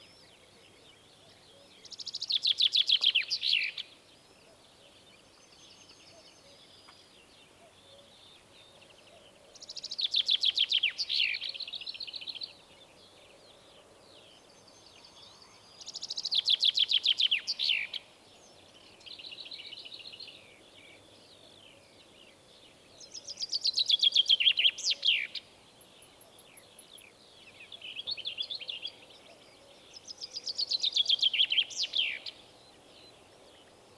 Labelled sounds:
Common Chaffinch (Fringilla coelebs)
- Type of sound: song